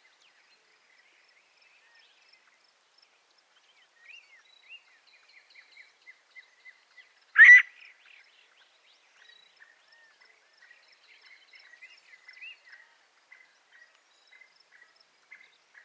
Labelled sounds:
Scaled Quail (Callipepla squamata)